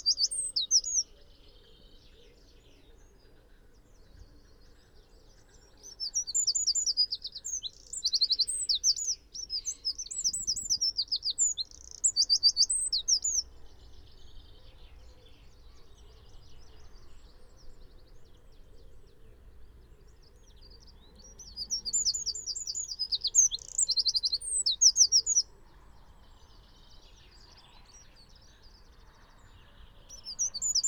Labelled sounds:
Eurasian Wren (Troglodytes troglodytes)
- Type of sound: song